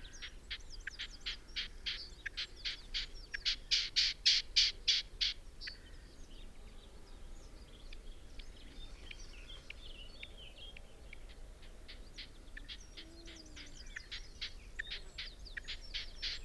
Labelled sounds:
Red-legged Partridge (Alectoris rufa)